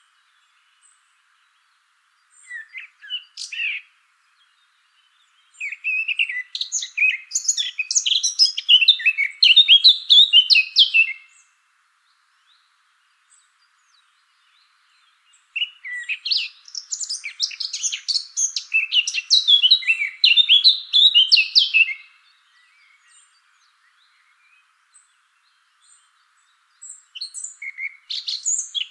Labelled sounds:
Eurasian Blackcap (Sylvia atricapilla)
- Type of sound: song